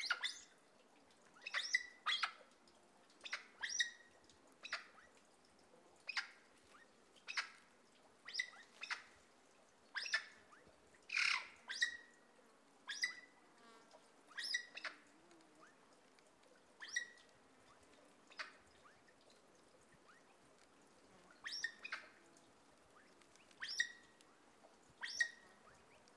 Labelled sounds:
Black-throated Magpie-Jay (Calocitta colliei)
- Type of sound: call